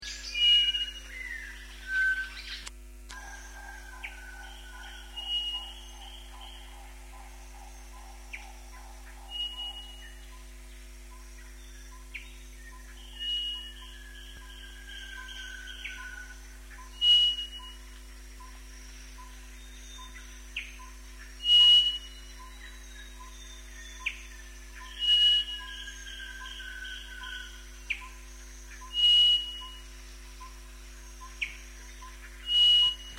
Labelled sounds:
Blackcap Illadopsis (Illadopsis cleaveri)
- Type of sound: song
- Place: Kambui Hills Forest Reserve, Sierra Leone
- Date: 2006-12-11